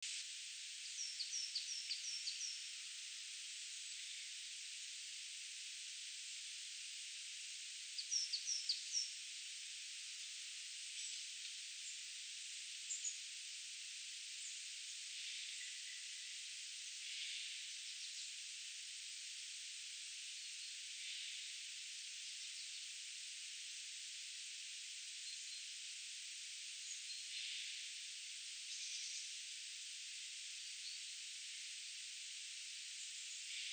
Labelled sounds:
Coal Tit (Periparus ater)
- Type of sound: song
- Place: Augsburg, Siebenbrunn-Süd north, Germany
- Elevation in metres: 500
- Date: 2016-09-15 08:00